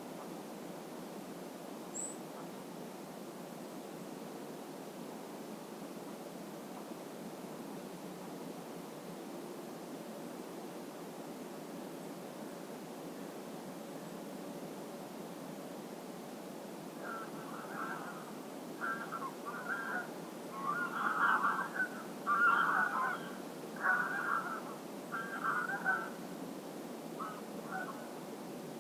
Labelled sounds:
Greylag Goose (Anser anser)
- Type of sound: flight call